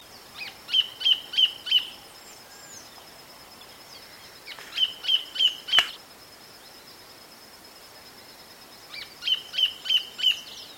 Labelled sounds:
Orange-breasted Thornbird (Phacellodomus ferrugineigula)
- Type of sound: song
- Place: Nova Veneza, Santa Catarina, Brazil
- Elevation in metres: 30
- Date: 2013-10-16 15:00